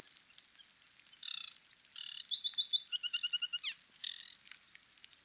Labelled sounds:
Aquatic Warbler (Acrocephalus paludicola)
- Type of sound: song
- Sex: male
- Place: Lawki Swamp, Biebrzanski NP, Gmina Trzcianne (near Stójka), moniecki, podlaskie, Poland
- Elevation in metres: 100
- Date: 2020-05-19 18:25
- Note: automatic recorder, rain